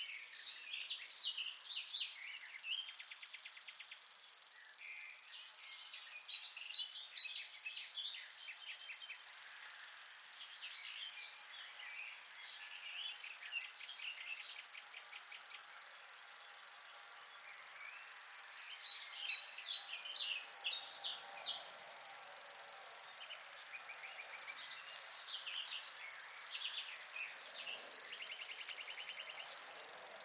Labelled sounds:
Common Grasshopper Warbler (Locustella naevia)
- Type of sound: song
- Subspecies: naevia
- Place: Neeracherried ZH, Switzerland
- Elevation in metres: 410
- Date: 2010-05-15 07:00